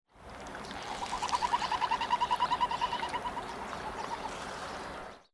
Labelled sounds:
Surf Scoter (Melanitta perspicillata)
- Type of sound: wing noise
- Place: Seaport Village, San Diego, California, United States
- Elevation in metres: 0
- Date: 2017-02-05 07:27
- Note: short flight from adult male